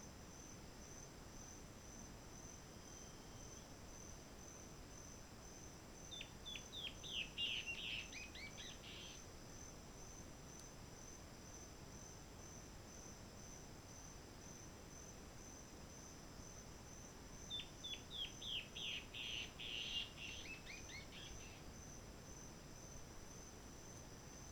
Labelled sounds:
Peruvian Warbling Antbird (Hypocnemis peruviana)
- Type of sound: song